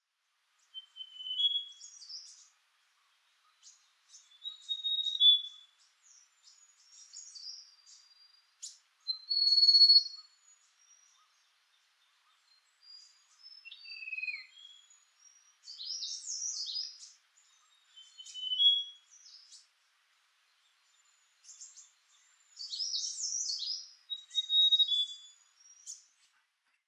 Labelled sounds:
Mountain Tailorbird (Phyllergates cucullatus)
- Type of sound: song
- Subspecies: coronatus
- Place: Phou Sam Soum, Xiangkhouang, Laos
- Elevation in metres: 2200
- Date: 2023-02-14 07:30